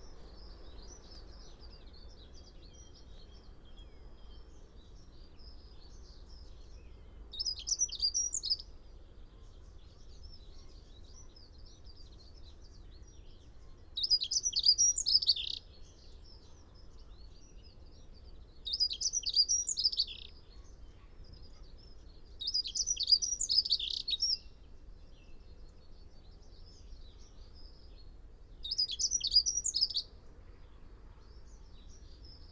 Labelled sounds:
Dunnock (Prunella modularis)
- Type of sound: song